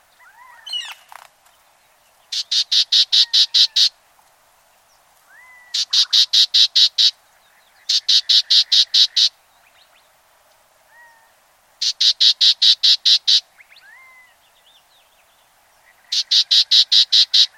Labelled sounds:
Black-tailed Gnatcatcher (Polioptila melanura)
- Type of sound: song